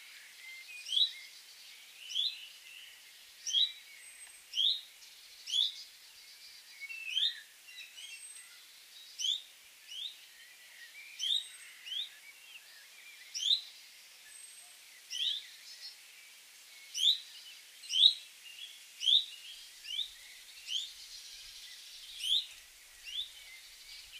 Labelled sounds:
Common Chiffchaff (Phylloscopus collybita)
- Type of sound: call
- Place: South Oxfordshire District (near Chinnor), Oxfordshire, England, United Kingdom
- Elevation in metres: 170
- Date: 2014-06-02 19:00
- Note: Typical call